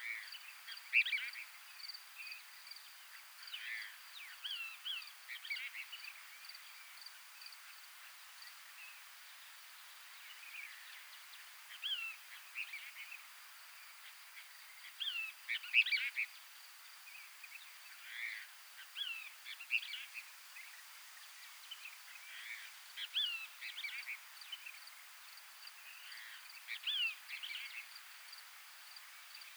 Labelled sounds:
Cassin's Kingbird (Tyrannus vociferans)
- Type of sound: dawn song